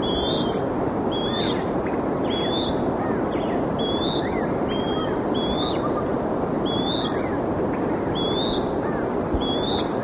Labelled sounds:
Western Wood Pewee (Contopus sordidulus)
- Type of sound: Agitated calls